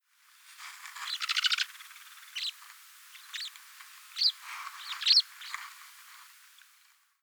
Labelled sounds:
Mountain Parakeet (Psilopsiagon aurifrons)
- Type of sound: alarm call, call
- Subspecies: margaritae
- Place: Putre, Chile
- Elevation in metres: 3500
- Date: 2019-08-03 16:00